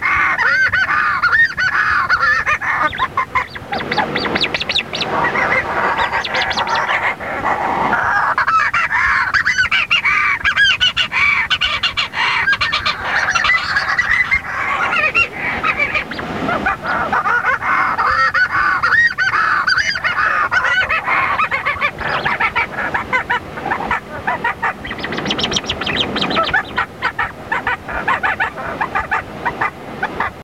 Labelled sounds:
Audubon's Shearwater (Puffinus lherminieri)
- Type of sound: call